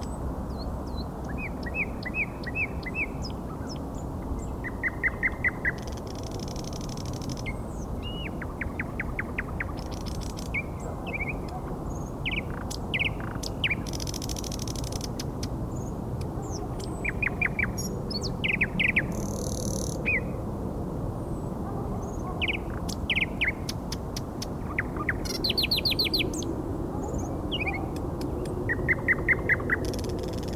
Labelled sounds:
Thrush Nightingale (Luscinia luscinia)
- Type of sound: song